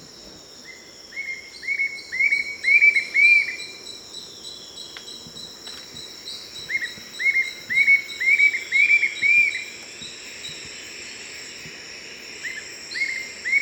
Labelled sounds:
Bright-rumped Attila (Attila spadiceus)
- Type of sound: song
- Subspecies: spadiceus
- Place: Parque Nacional da Amazonia, Itaituba, State of Pará, Brazil
- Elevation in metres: 100
- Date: 2023-06-16 10:30